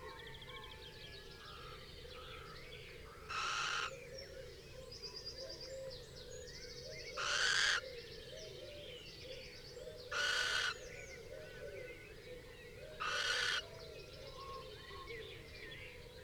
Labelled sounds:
Little Owl (Athene noctua)
- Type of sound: call